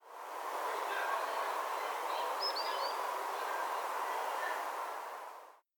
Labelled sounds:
Common Sandpiper (Actitis hypoleucos)
- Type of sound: nocturnal flight call
- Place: Stockholm, Stockholm Municipality, Stockholms län, Sweden
- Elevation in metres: 40
- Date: 2020-05-17 22:30
- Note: Migrating over Stockholm City